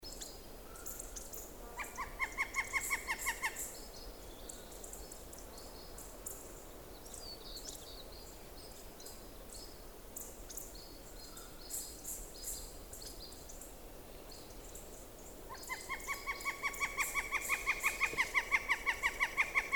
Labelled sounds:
Northern Flicker (Colaptes auratus)
- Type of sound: song
- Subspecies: martirensis
- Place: Observatorio area, Sierra San Pedro Martir, Baja California, Mexico
- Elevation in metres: 2400
- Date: 2006-05-09